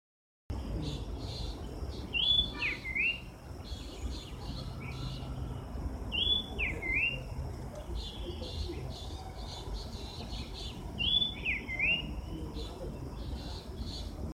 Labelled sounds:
Common Iora (Aegithina tiphia)
- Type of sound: song
- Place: Thailavaram, Kanchipuram, Tamil Nadu, India
- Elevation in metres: 50
- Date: 2017-08-03 05:30